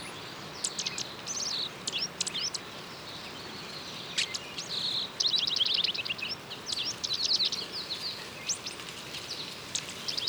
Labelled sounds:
Dark-eyed Junco (Junco hyemalis)